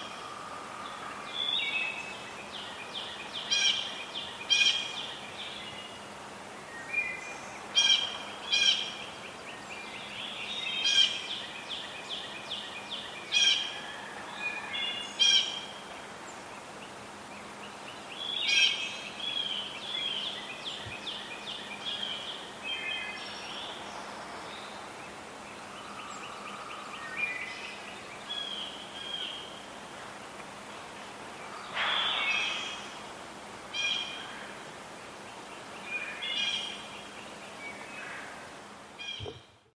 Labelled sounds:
Blue Jay (Cyanocitta cristata)
- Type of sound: alarm call